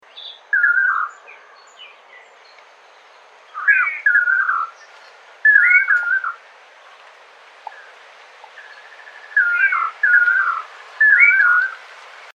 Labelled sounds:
Lance-tailed Manakin (Chiroxiphia lanceolata)
- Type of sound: song
- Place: Cerro Chichiriviche, Morrocoy NP, Venezuela
- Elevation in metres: 220
- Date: 2009-02-24